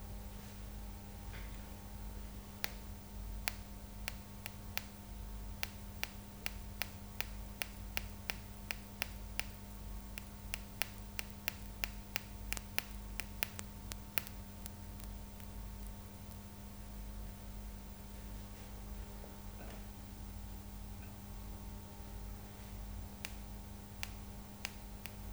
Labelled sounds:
Elegant Bright Bush-cricket (Poecilimon elegans)
- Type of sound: calling song
- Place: Istrien, Umg. Triest, Italy
- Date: 1991-08-10